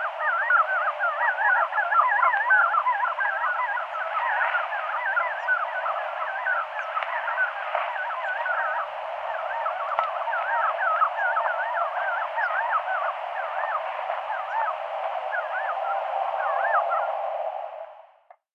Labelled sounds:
Puna Tinamou (Tinamotis pentlandii)
- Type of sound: song